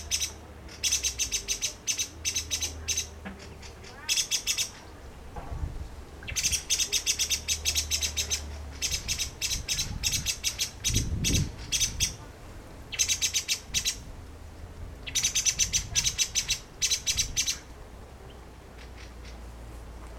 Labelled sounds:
Song Thrush (Turdus philomelos)
- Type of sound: alarm call